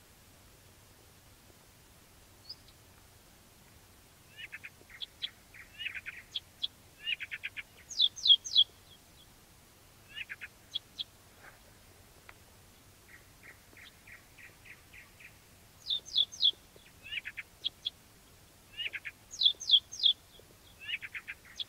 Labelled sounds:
Blyth's Reed Warbler (Acrocephalus dumetorum)